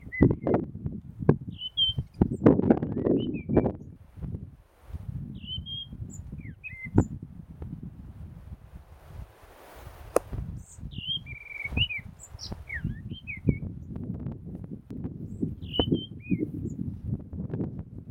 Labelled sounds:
Abyssinian Ground Thrush (Geokichla piaggiae)
- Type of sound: song
- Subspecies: kilimensis
- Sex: male
- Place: Aberdare National Park, Kenya
- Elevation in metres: 3000
- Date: 2023-04-15 14:30